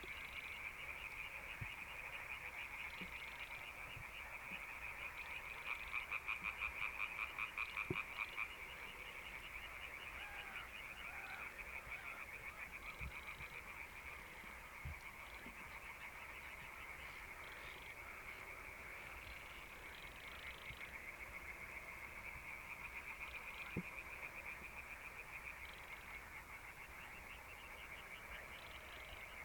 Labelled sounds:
Baillon's Crake (Zapornia pusilla)
- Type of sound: song